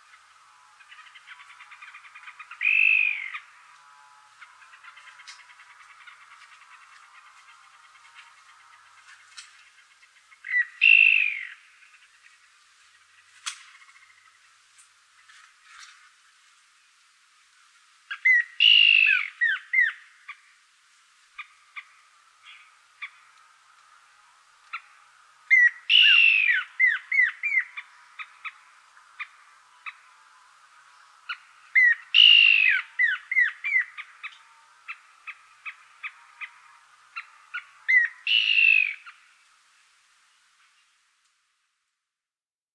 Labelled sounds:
Riparian Antbird (Cercomacroides fuscicauda)
- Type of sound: song